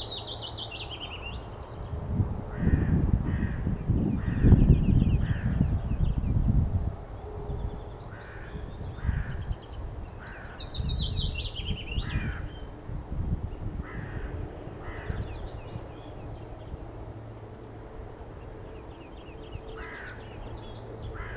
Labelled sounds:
Willow Warbler (Phylloscopus trochilus)
- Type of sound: song